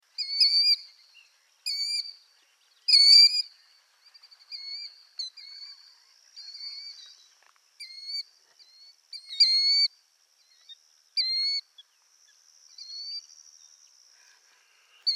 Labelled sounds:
Killdeer (Charadrius vociferus)
- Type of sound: call
- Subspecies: vociferus
- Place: Willow Tank, San Simon Valley, Cochise County, Arizona, United States
- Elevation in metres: 1200
- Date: 2018-07-14 06:12
- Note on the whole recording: up to four birds, in flight at start, and on the ground; interval altered at 0:15 and 1:22 and 1:35